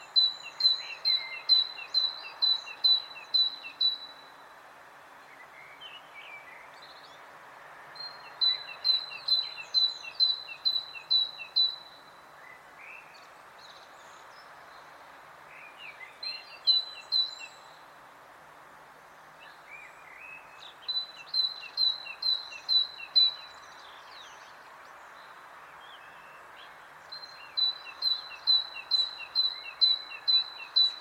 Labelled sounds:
Great Tit (Parus major)